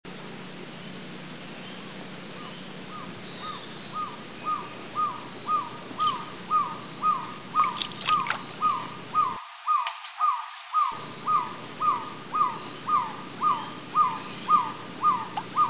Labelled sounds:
Black-tailed Trogon (Trogon melanurus)